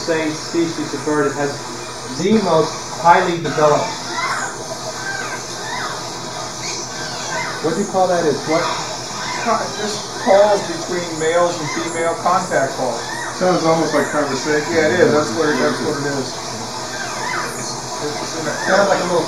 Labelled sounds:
Montezuma Oropendola (Psarocolius montezuma)
- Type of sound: call